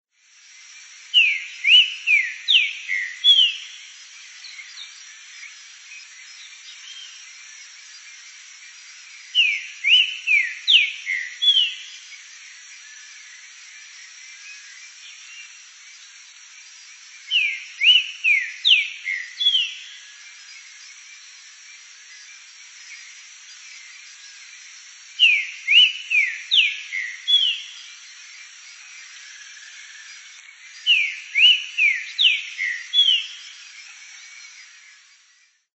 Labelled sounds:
Green-winged Saltator (Saltator similis)
- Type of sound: song
- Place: San Pedro, Misiones, Argentina
- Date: 2004-11-21